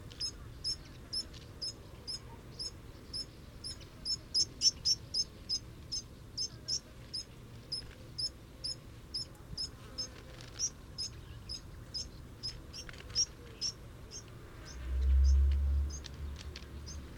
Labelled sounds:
Dunnock (Prunella modularis)
- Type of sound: begging call
- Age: juvenile
- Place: Saint-Jean-de-Sauves, Vienne, Nouvelle-Aquitaine, France
- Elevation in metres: 80
- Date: 2015-08-18 11:00